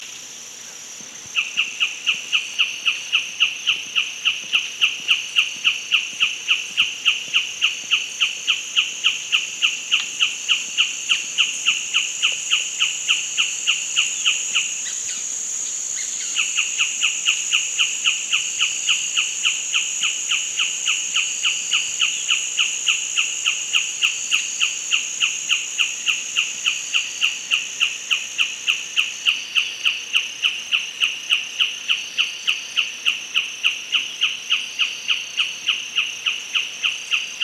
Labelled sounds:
White-crowned Tapaculo (Scytalopus atratus)
- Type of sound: song
- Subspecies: nigricans
- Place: Campamento La Trampa, Tachira 1000 -, Venezuela
- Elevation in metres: 1300
- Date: 2000-08-01 17:00